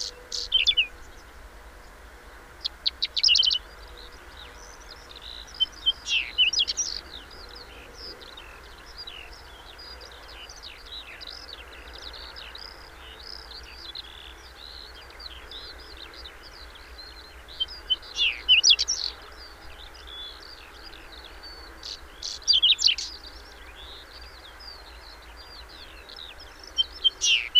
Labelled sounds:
Whinchat (Saxicola rubetra)
- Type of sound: song